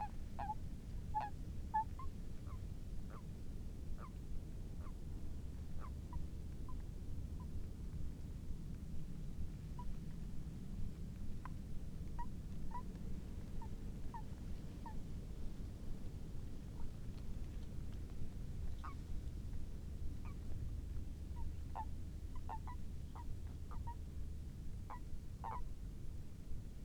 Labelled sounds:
Common Toad (Bufo bufo)
- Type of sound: advertisement call